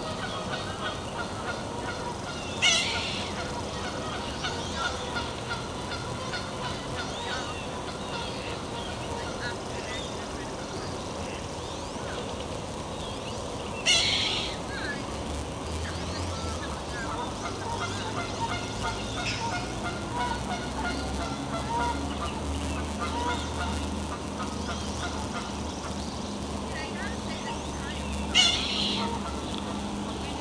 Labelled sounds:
Wood Duck (Aix sponsa)
- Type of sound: call